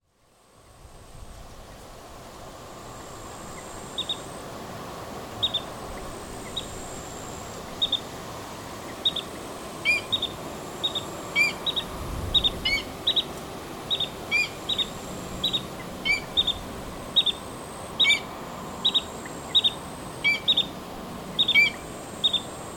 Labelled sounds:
Black-winged Stilt (Himantopus himantopus)
- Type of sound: begging call, call
- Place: Sentina Natural Regional Reserve, San Benedetto del Tronto, AP, Italy
- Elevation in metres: 0
- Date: 2022-09-13 07:30
- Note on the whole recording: An adult and a 1cy feeding in shallow water, the adult giving classic call while the youngster giving chirping call